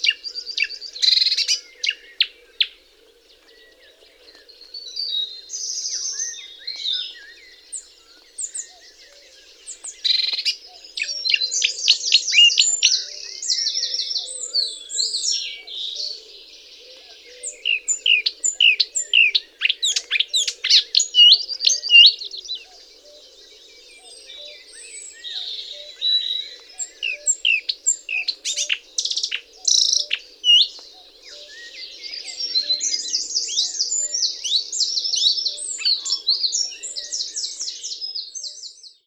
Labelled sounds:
Marsh Warbler (Acrocephalus palustris)
- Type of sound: song